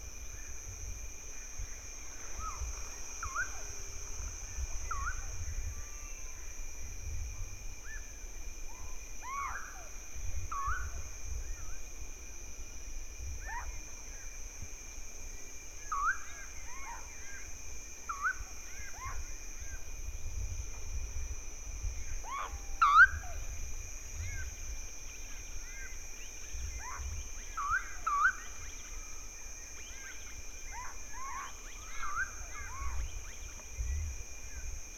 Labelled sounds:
Short-tailed Nighthawk (Lurocalis semitorquatus)
- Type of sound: song